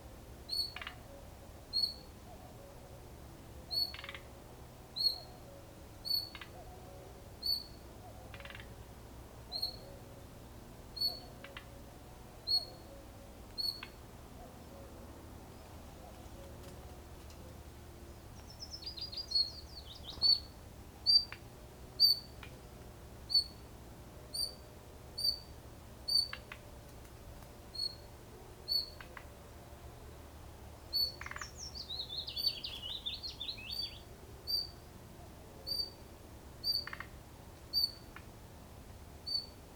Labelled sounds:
Thrush Nightingale (Luscinia luscinia)
- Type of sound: alarm call